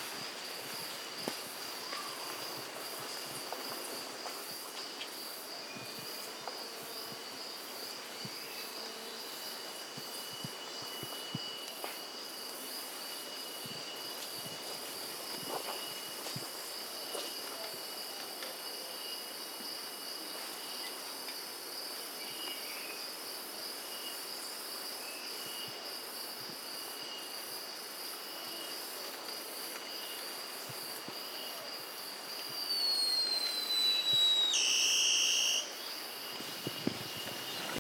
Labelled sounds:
Sharpbill (Oxyruncus cristatus)
- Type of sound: song